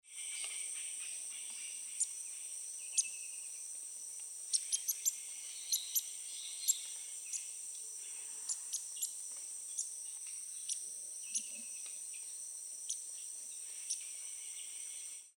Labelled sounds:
Green-and-gold Tanager (Tangara schrankii)
- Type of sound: call
- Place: ARCC, Madre de Dios, Peru
- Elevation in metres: 240
- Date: 2013-02-22 11:03